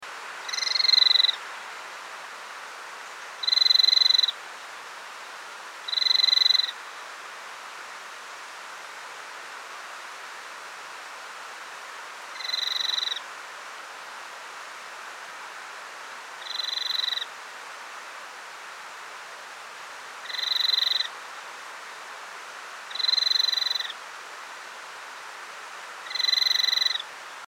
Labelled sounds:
Loja Tapaculo (Scytalopus androstictus)
- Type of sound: call
- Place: Cerro Toledo, Podocarpus NP, Loja, Ecuador
- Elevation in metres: 3100
- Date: 2018-03-29